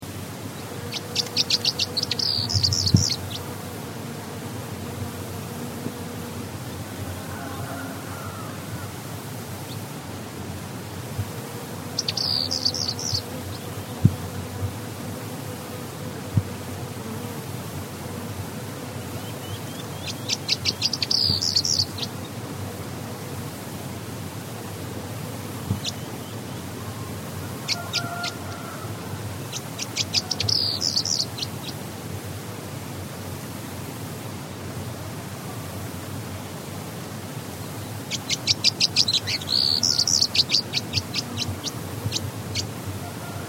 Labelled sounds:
Yellow-billed Tit-Tyrant (Anairetes flavirostris)
- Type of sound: call
- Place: Tariquia; first camp, Tarija, Bolivia
- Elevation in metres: 2150
- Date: 1992-09-24 8:30